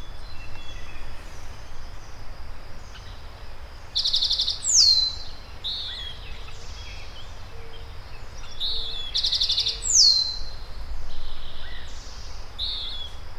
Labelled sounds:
Spotted Towhee (Pipilo maculatus)
- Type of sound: song